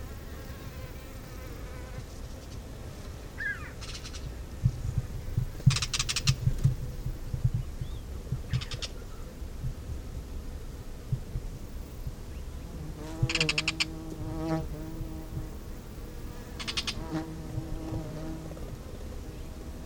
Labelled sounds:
Woodchat Shrike (Lanius senator)